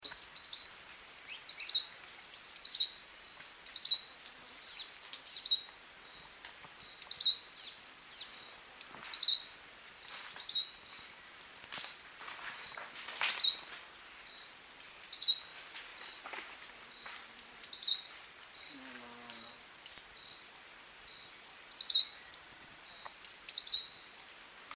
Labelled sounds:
Ochraceous Wren (Troglodytes ochraceus)
- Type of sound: song
- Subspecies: festinus
- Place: Cerro Pirre (ridge), Panama
- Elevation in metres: 1100
- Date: 2016-12-14